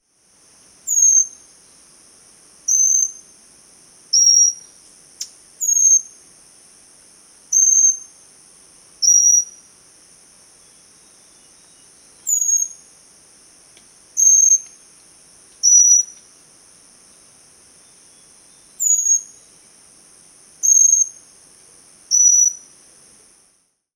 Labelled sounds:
Pygmy Cupwing (Pnoepyga pusilla)
- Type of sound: song
- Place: Gunung Halimun NP, West Java, Indonesia
- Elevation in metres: 1300
- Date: 2015-02-18 08:00